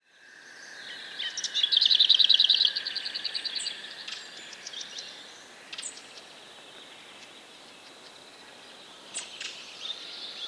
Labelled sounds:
Lesser Whitethroat (Curruca curruca)
- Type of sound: song
- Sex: male
- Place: Säräisniemi, Vaala, Kainuu, Finland
- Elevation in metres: 130
- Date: 2022-05-24 06:10